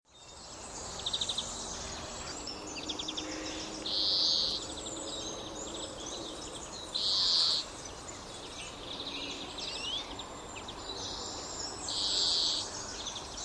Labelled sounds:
European Greenfinch (Chloris chloris)
- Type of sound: flight call, song
- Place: Margem do Rio Minho, Vila Nova de Cerveira, Viana do Castelo, Portugal
- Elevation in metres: 0
- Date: 2020-02-15 07:23